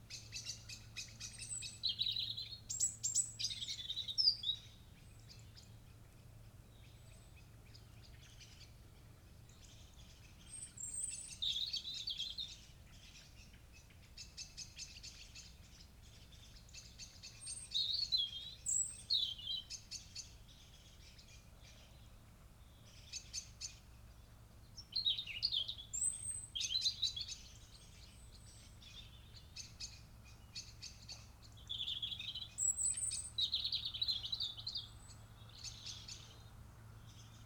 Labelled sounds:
European Robin (Erithacus rubecula)
- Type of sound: song